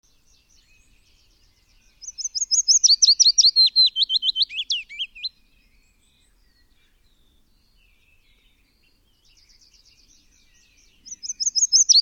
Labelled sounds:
Willow Warbler (Phylloscopus trochilus)
- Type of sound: song
- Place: Stolzembourg, Pütscheid, Luxembourg
- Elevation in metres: 280
- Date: 2000-04-19 09:05